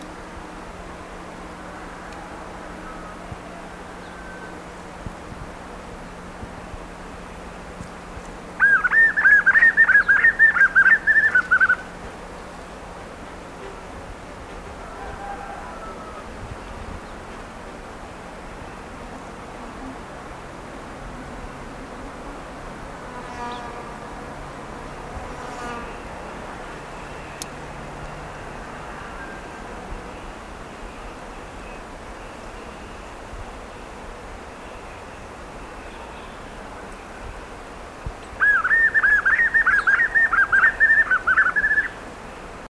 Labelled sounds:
White-eared Puffbird (Nystalus chacuru)